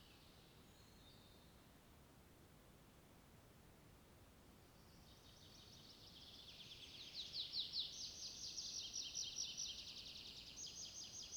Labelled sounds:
Tree Pipit (Anthus trivialis)
- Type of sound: song